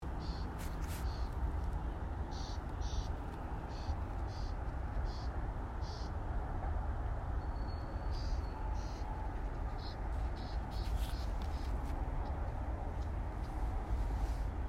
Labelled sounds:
Blunt-winged Warbler (Acrocephalus concinens)
- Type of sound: alarm call
- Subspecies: concinens
- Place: San Tin Fishponds, New Territories, Hong Kong, China
- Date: 2019-01-19 16:00
- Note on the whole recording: Modified: no Habitat: grass choked wet drainage ditch at edge of fishponds Behaviour: extremely skulking Plumage: plain-faced unstressed acro, with long fine bill with pale cutting edge. White super in front of eye, none behind. No black lateral crown stripe Sex: unknown Weather: Sunny afternoon with light easterlies